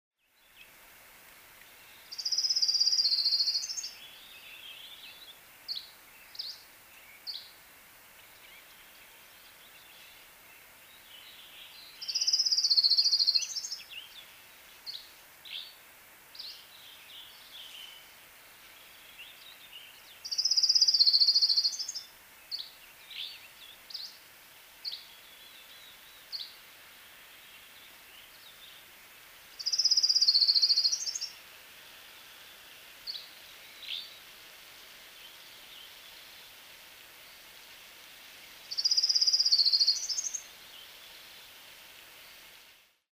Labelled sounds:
Orange-crowned Warbler (Leiothlypis celata)
- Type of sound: song
- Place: Camas National Wildlife Refuge, Idaho, United States
- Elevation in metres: 1500
- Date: 2011-06-06 08:25